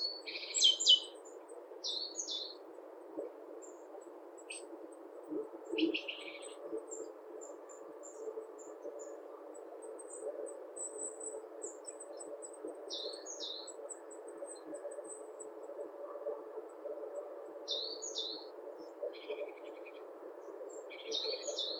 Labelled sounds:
Great Tit (Parus major)